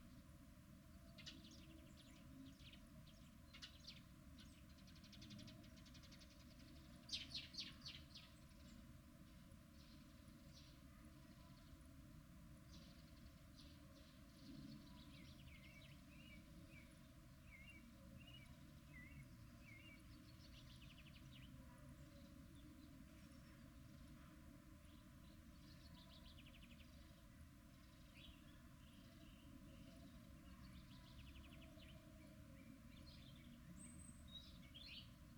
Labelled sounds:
Song Thrush (Turdus philomelos)